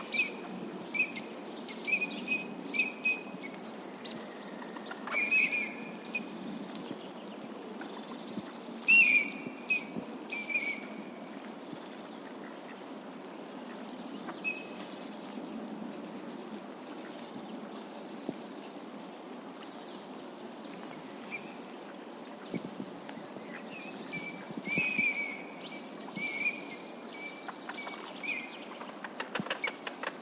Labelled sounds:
Eurasian Teal (Anas crecca)
- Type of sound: call